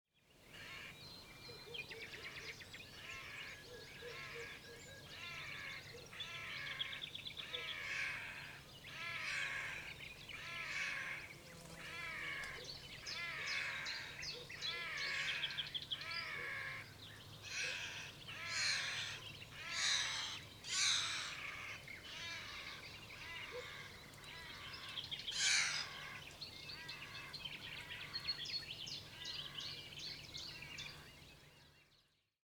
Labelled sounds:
Eurasian Jay (Garrulus glandarius)
- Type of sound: call
- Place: Darkesh, Maneh Va Samalqan, North Khorasan Province, Iran
- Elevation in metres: 1400
- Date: 2022-04-30 06:15